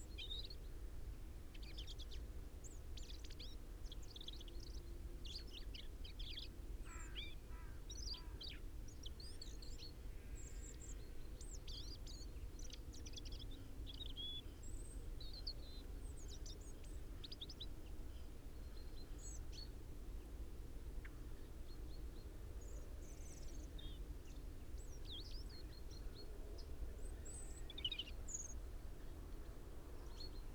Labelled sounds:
European Robin (Erithacus rubecula)
- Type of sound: song